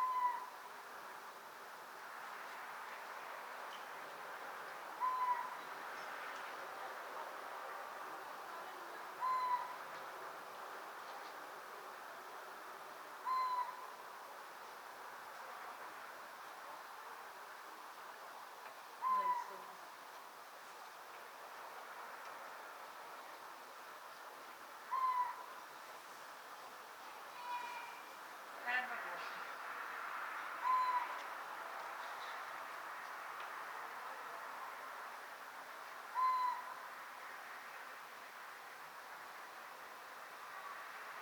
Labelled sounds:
Little Owl (Athene noctua)
- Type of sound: song